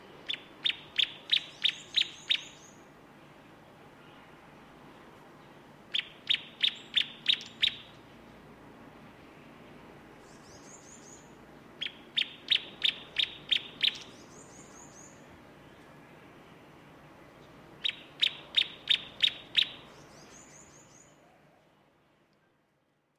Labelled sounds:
Grey-backed Camaroptera (Camaroptera brevicaudata)
- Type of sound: song
- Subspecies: brevicaudata
- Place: Banfora, Comoe, Cascades, Burkina Faso
- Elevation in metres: 300
- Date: 2017-07-02 06:30
- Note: Urban environnement